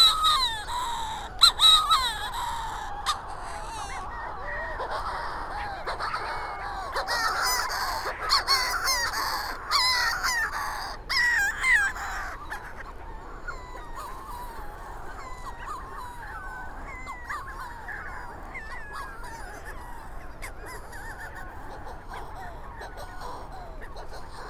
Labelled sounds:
Manx Shearwater (Puffinus puffinus)